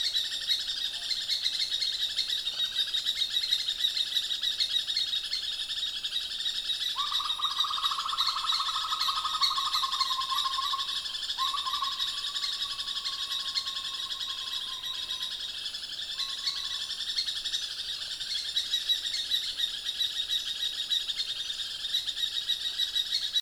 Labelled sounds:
Heart-spotted Woodpecker (Hemicircus canente)
- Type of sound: call